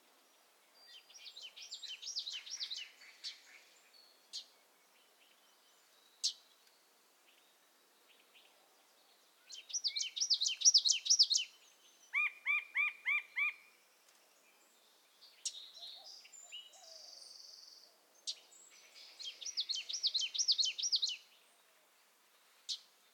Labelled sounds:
Common Yellowthroat (Geothlypis trichas)
- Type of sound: song
- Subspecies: scirpicola
- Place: Bill Williams River NWR, Arizona, United States
- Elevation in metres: 150
- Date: 2019-04-21 08:15